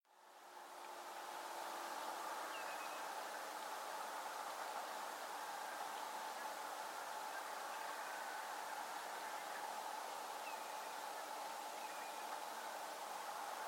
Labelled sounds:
Common Redshank (Tringa totanus)
- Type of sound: nocturnal flight call
- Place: Bekemaheerd, Groningen, Groningen, Netherlands
- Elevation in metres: 0
- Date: 2020-07-20 02:15